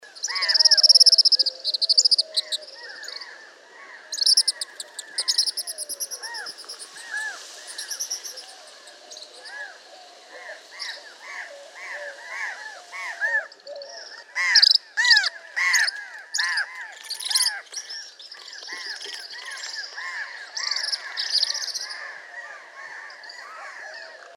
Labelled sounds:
Tropical Kingbird (Tyrannus melancholicus)
- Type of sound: call
- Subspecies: satrapa
- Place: Los Hornos, Cajeme, Sonora, Mexico
- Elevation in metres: 40
- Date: 2018-05-08 17:47
- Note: two-bird chase at start, and, after interval altered at 0:14, a three-bird chase